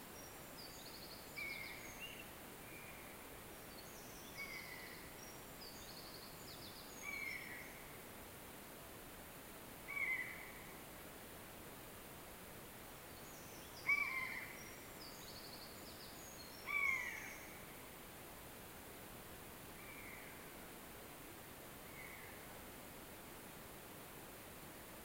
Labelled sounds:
Common Buzzard (Buteo buteo)
- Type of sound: call
- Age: adult
- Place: Dubrava, Brescki rajon, Brest Region, Belarus
- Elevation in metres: 160
- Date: 2021-07-23 05:16